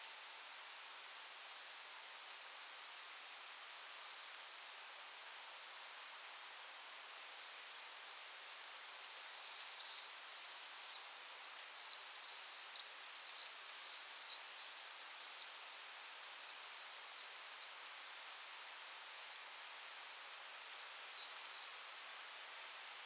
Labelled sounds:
Common Swift (Apus apus)
- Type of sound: flight call
- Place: Ida Gerhard, Netherlands
- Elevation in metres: 10
- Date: 2020-07-08 21:50